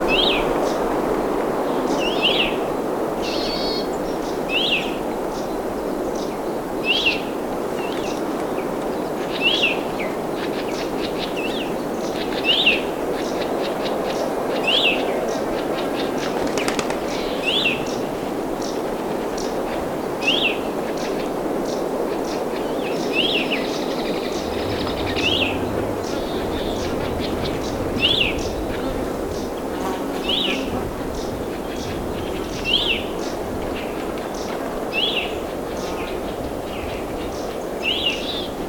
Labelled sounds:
Cassin's Finch (Haemorhous cassinii)
- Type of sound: call
- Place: Frazier Mountain Spring, Ventura County, California, United States
- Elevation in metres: 2400
- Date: 2018-07-28 16:05
- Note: Recorded at a spring on the west side of Frazier Mountain. Most of the trees in the area were Jeffrey pines, but there were also a few white firs. Recorded at a range of about 10 meters. There were at least five Cassin's finches in the area and I couldn't tell which one was actually vocalizing. Equipment: Sony PCM-M10 recorder and a Sennheiser ME67 microphone. Edits: trimmed and normalized to -3 dB